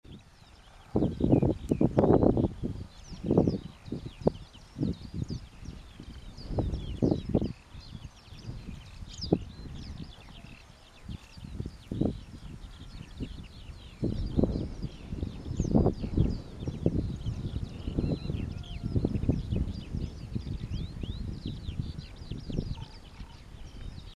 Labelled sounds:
Eurasian Skylark (Alauda arvensis)
- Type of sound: song
- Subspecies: arvensis
- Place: Toky, Pidvolochys'kyi district, Ternopil's'ka oblast, Ukraine
- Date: 2017-05-02 11:26